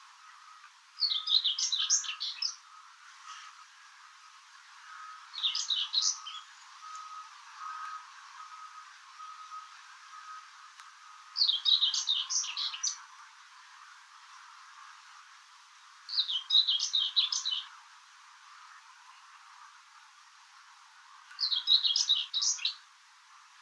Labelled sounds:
Common Whitethroat (Curruca communis)
- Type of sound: song
- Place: Utrecht, Utrecht, Utrecht, Netherlands
- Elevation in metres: 0
- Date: 2018-04-24 12:56